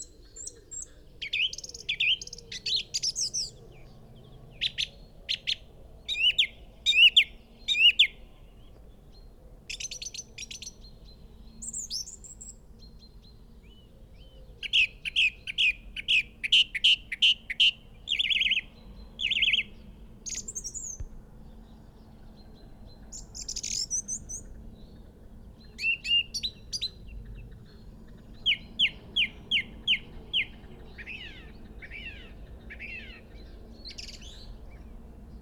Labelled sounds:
Song Thrush (Turdus philomelos)
- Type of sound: song